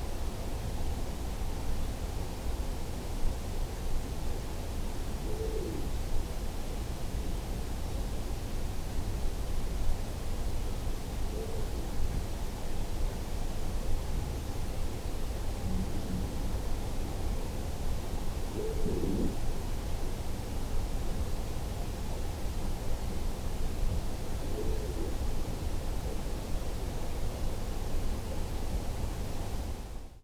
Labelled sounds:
Eurasian Eagle-Owl (Bubo bubo)
- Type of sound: song